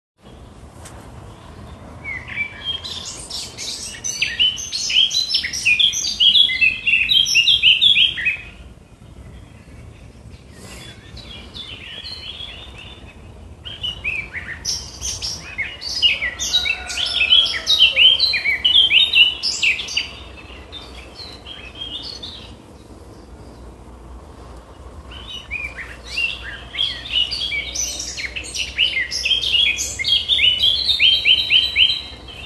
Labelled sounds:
Eurasian Blackcap (Sylvia atricapilla)
- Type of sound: song
- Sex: male
- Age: adult
- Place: Recoaro Terme (near Busati), Province of Vicenza, Veneto, Italy
- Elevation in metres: 650
- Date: 2023-05-01 10:30
- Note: leier song